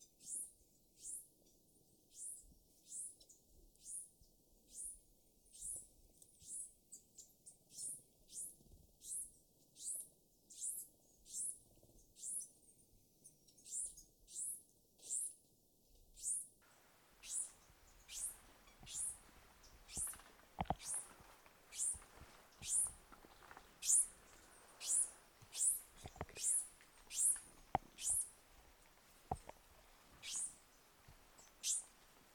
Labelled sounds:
Dusky Bush Tanager (Chlorospingus semifuscus)